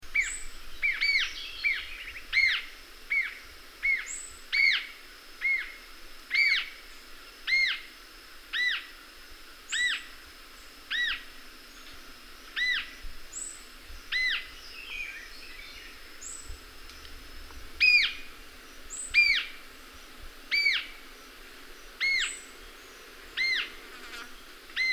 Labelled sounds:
Paradise Jacamar (Galbula dea)
- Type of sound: call
- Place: Salto Apiacás, Alta Floresta, MT, Brazil
- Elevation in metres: 220
- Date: 2017-09-23 07:30